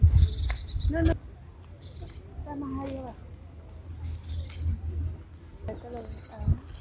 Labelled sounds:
Eurasian Blue Tit (Cyanistes caeruleus)
- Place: Casa del Parco Vigna Cardinali (near Roma), Città Metropolitana di Roma, Lazio, Italy
- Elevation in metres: 30
- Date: 2022-10-06 15:00